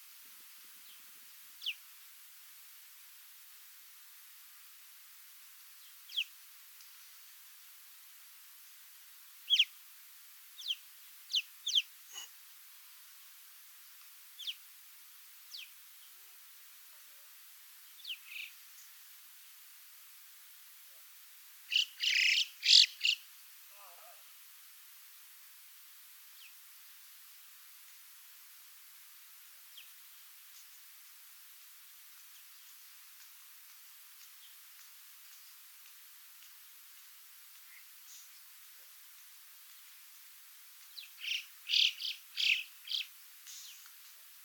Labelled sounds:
Alpine Chough (Pyrrhocorax graculus)